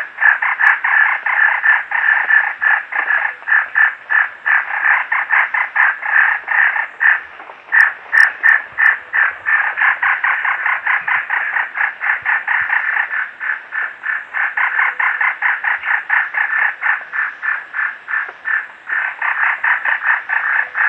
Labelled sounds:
Great Antshrike (Taraba major)
- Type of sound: alarm call